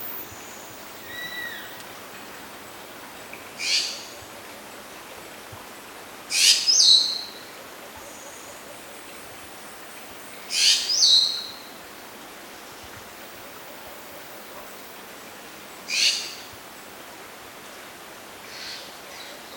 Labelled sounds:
Tablas Drongo (Dicrurus menagei)
- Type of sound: song